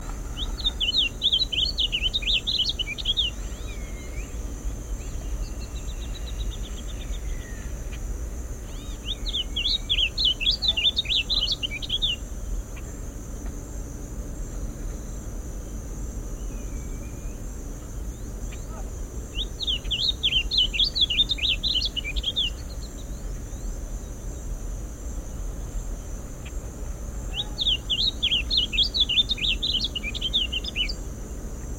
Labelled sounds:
Grey-crowned Yellowthroat (Geothlypis poliocephala)
- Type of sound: song
- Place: Minatitlan, refineria de SAnta Alejandrina, Veracruz, Mexico
- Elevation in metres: 40
- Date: 2013-07-15 08:30